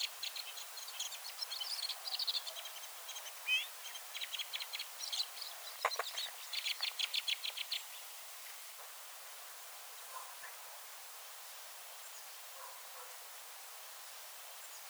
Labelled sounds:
Two-barred Crossbill (Loxia leucoptera)
- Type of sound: song